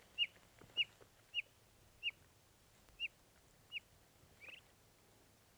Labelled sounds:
Desert Lark (Ammomanes deserti)
- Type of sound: call
- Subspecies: payni
- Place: south of Amerzgane, Province de Ouarzazate, Morocco
- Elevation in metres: 1300
- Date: 2019-02-22 18:15